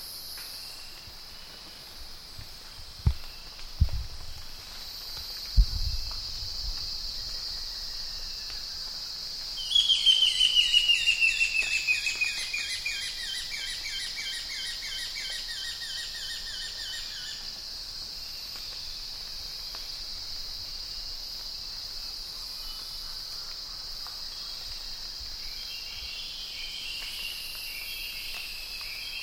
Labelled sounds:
Strong-billed Woodcreeper (Xiphocolaptes promeropirhynchus)
- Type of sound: song
- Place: Parque Regional Barbas-Bremen, Filandia, Quindio, Colombia
- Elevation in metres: 1800
- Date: 2007-11-03 05:40
- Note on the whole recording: Ref: Tape OHM000A16:00. Two bird heard in mature forest, near to Bremen campament. Low Montane Forest. Distance to Mic: 10m. Not filtering